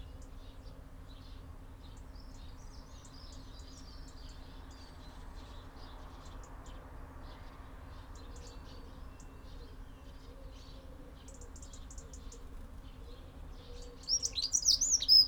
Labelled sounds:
Dunnock (Prunella modularis)
- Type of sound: song